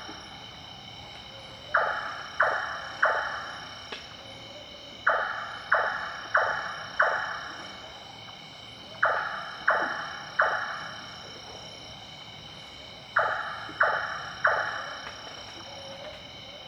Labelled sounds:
Large-tailed Nightjar (Caprimulgus macrurus)
- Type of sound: song